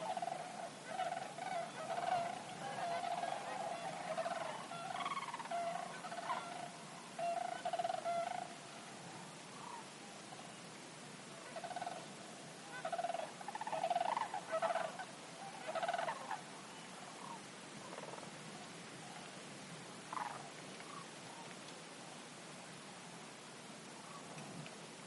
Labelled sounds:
Sandhill Crane (Antigone canadensis)
- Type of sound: call